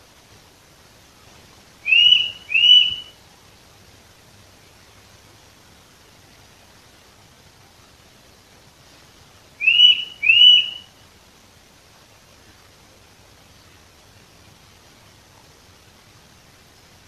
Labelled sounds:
Eurasian Nuthatch (Sitta europaea)